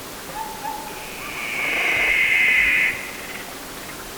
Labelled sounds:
Black-fronted Bushshrike (Chlorophoneus nigrifrons)
- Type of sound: call
- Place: Nyamigado camp (and day trips from here), Mafwemiro forest, Mpwapwa, Dodoma Region, Tanzania
- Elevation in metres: 1990
- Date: 2019-06-15 08:34